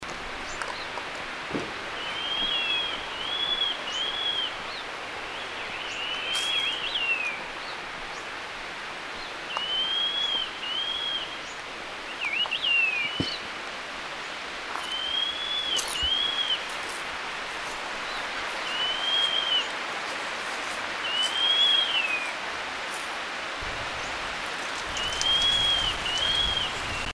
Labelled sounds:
Black-faced Laughingthrush (Trochalopteron affine)
- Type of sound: call, song
- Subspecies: bethelae
- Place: Pele La, Bhutan
- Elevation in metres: 3400
- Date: 2012-11-09 10:00
- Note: Bird in the foreground is calling while others in the background are singing